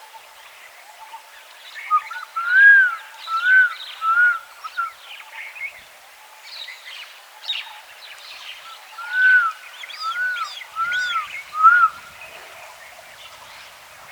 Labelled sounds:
Crested Serpent Eagle (Spilornis cheela)
- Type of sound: call
- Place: Nagaon (near Bagori), Central Assam Division, Assam, India
- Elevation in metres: 100
- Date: 2024-02-12 10:30
- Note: two series of calls